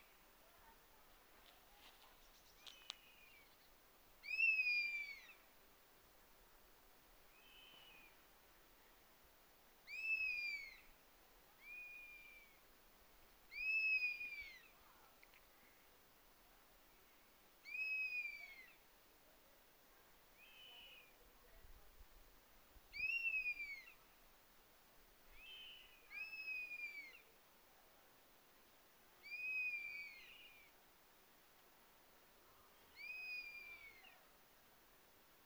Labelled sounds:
European Honey Buzzard (Pernis apivorus)
- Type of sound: flight call